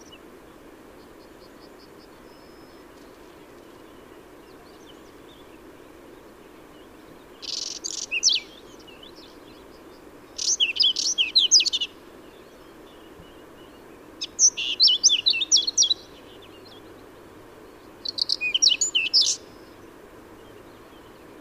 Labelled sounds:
Whinchat (Saxicola rubetra)
- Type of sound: song